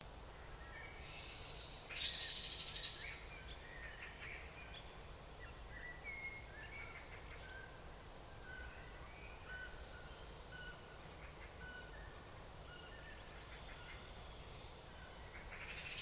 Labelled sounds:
Eurasian Pygmy Owl (Glaucidium passerinum)
- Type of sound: duet, song
- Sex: female, male
- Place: Dresden, Sachsen, Germany
- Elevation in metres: 260
- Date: 2023-02-14 06:55
- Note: 0:01 male hooting (left channel) 0:07 female cackle hooting (right channel)